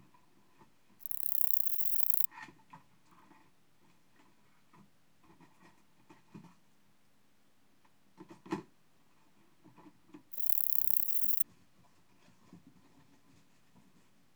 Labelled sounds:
Prenj Meadow Bush-cricket (Metrioptera prenjica)
- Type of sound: calling song